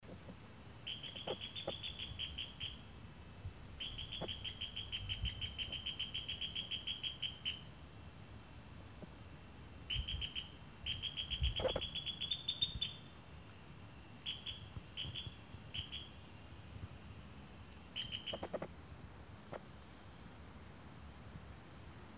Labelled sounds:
Scale-crested Pygmy Tyrant (Lophotriccus pileatus)
- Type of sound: song
- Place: Clarita Botero, Ibagué, Tolima, Colombia
- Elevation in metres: 1600
- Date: 2013-06-09 10:30